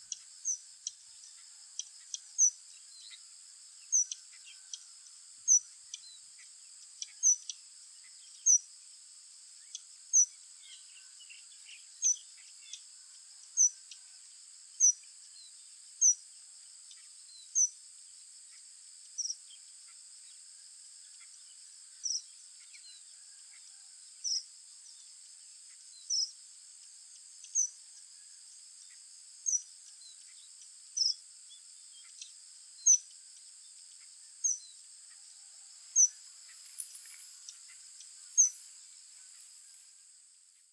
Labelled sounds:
Red Avadavat (Amandava amandava)
- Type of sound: call